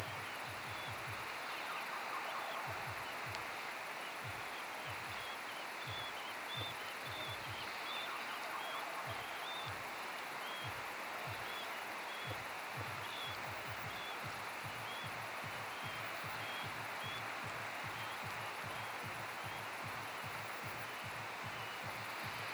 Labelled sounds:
Dunlin (Calidris alpina)
- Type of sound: call, flight call, nocturnal flight call
- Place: Ouessant, Finistère, Bretagne, France
- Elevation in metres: 30
- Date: 2020-08-17 01:00